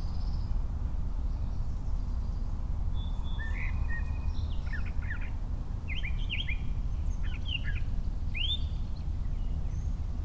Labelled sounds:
Brown Thrasher (Toxostoma rufum)
- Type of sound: song